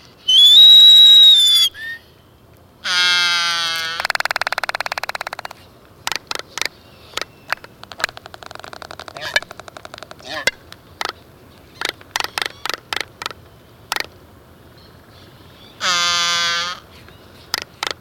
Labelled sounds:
Laysan Albatross (Phoebastria immutabilis)